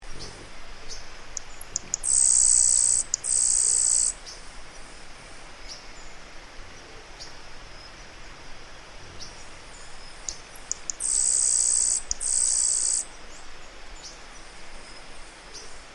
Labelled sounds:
Yellow-browed Sparrow (Ammodramus aurifrons)
- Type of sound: song
- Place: Manu Learning Center, Madre de Dios, Peru
- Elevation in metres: 500
- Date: 2011-05-27 06:03
- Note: bird singing from grassy area on lodge grounds